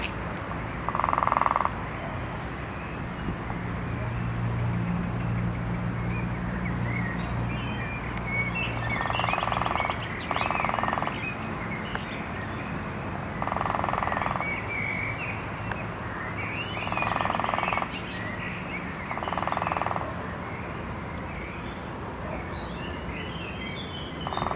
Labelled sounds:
Lesser Spotted Woodpecker (Dryobates minor)
- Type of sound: drumming
- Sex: male
- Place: Kraków, Kraków, małopolskie, Poland
- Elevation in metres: 30
- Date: 2015-05-12 16:00